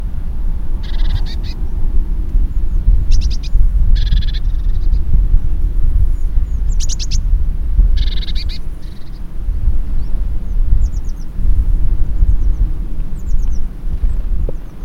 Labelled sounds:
Eurasian Blue Tit (Cyanistes caeruleus)
- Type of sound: call
- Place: Amagne, Ardennes, Grand Est, France
- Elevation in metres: 70
- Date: 2018-09-26 12:30